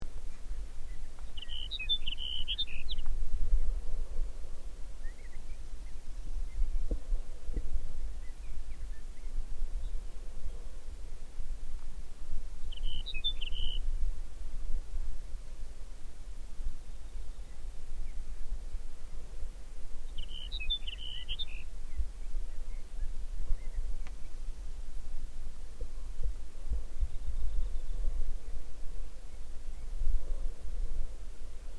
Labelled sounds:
Sagebrush Sparrow (Artemisiospiza nevadensis)
- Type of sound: song
- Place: Big Creek Rd, SW of Austin, Lander Cty, Nevada, United States
- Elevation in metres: 1850
- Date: 2012-06-16 05:33